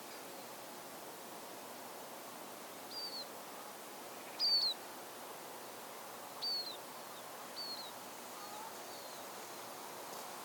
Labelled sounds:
Eurasian Siskin (Spinus spinus)
- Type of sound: flight call
- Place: Essen, Antwerpen, Vlaanderen, Belgium
- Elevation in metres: 30
- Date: 2018-10-10 00:00